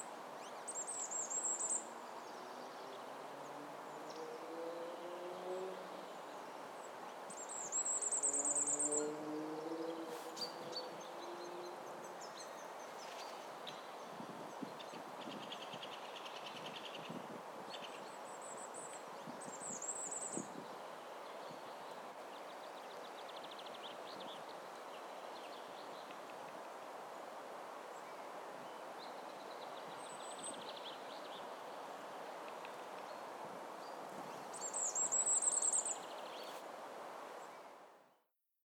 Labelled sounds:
Common Firecrest (Regulus ignicapilla)
- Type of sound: song